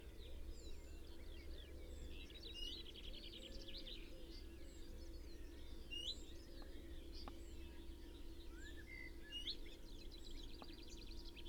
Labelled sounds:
Willow Warbler (Phylloscopus trochilus)
- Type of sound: call
- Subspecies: trochilus
- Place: Ryedale District, (near Helperthorpe), North Yorkshire, England, United Kingdom
- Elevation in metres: 80
- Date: 2019-06-02 06:13